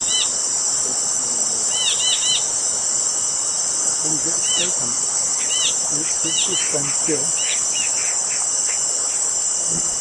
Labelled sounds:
Cinereous Bulbul (Hemixos cinereus)
- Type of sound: call
- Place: Paya Maga, Sarawak, Borneo, Malaysia
- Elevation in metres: 1200
- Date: 2014-11-02 10:00